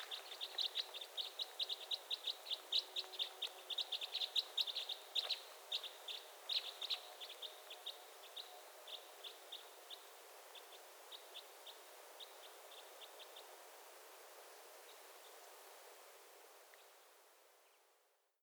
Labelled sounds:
Red Crossbill (Loxia curvirostra)
- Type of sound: flight call
- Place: Nationalpark Schwarzwald, Baden-Württemberg, Germany
- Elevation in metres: 1000
- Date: 2016-10-10 12:00
- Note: Type C + Type D